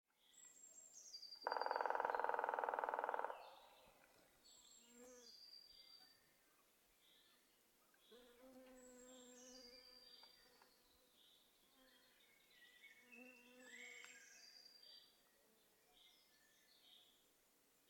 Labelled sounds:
Grey-headed Woodpecker (Picus canus)
- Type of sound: drumming
- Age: adult
- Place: Poleski NP, Gmina Urszulin, Włodawa County, Lublin Voivodeship, Poland
- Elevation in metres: 150
- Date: 2024-04-17 14:30
- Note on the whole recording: 2 drums on the poplar trunk in the real time: 0:01, 0:43